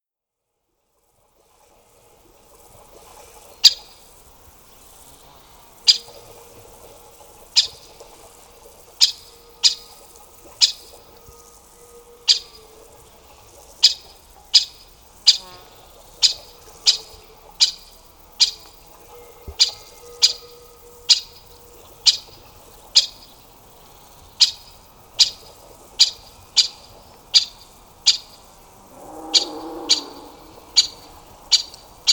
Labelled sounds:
Great Spotted Woodpecker (Dendrocopos major)
- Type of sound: call
- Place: Sila National Park (near Longobucco), Provincia di Cosenza, Calabria, Italy
- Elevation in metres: 1200
- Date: 2021-08-16 18:44